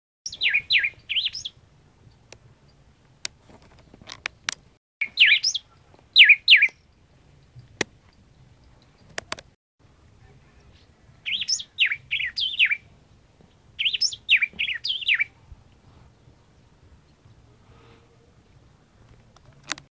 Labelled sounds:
Long-billed Wren (Cantorchilus longirostris)
- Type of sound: song/dueto
- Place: Caatinga do Riacho grande-Pão de Açúcar-Alagoas-Brasil, Brazil
- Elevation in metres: 300
- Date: 2012-04-10 08:13
- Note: Dueto. macho e femea cantam em sincronia